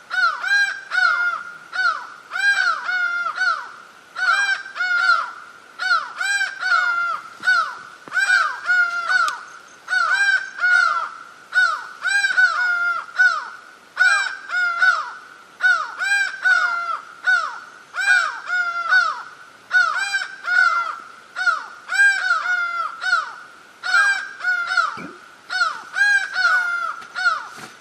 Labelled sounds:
Laughing Falcon (Herpetotheres cachinnans)